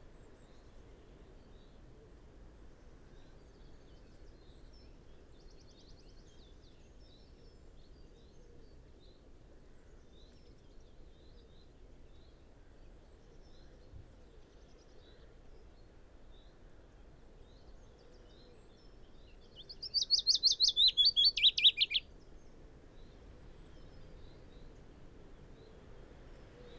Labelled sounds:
Willow Warbler (Phylloscopus trochilus)
- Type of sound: song